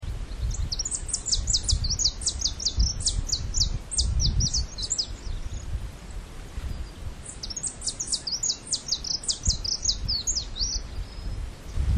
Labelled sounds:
Saffron Finch (Sicalis flaveola)
- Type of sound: song
- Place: Banhado do Maçarico, Rio Grande, Rio Grande do Sul, Brazil
- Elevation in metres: 6
- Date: 2011-10-23 10:00